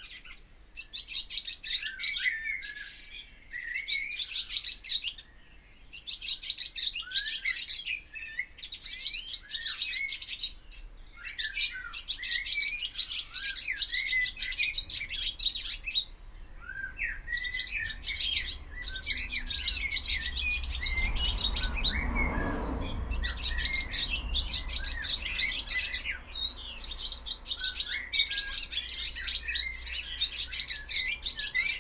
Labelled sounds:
Barn Swallow (Hirundo rustica)
- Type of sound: song